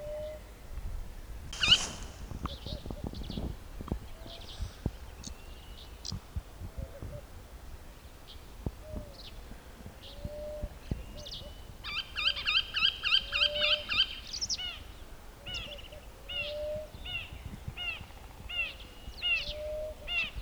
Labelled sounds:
Red-throated Wryneck (Jynx ruficollis)
- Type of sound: call